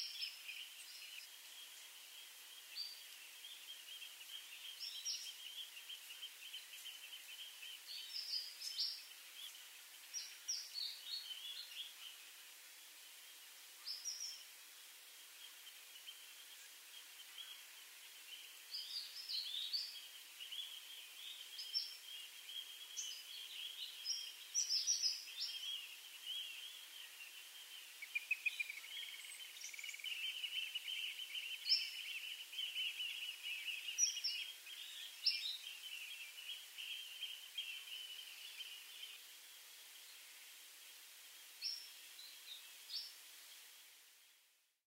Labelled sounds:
Willow Warbler (Phylloscopus trochilus)